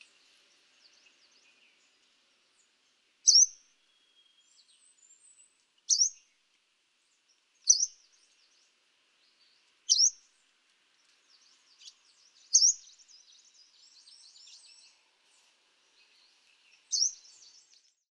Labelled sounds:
Sichuan Leaf Warbler (Phylloscopus forresti)
- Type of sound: call